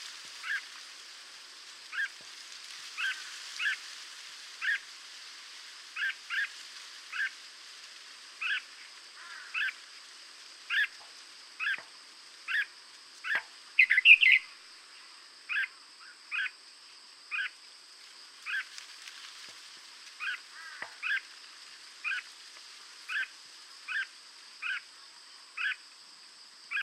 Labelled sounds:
Red-vented Bulbul (Pycnonotus cafer)
- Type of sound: song